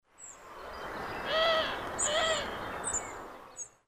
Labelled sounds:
Eurasian Collared Dove (Streptopelia decaocto)
- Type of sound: call
- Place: Żabnica, Śląskie Voivodeship, Poland
- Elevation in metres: 500
- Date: 2015-06-13 06:30
- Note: habitat: mountain village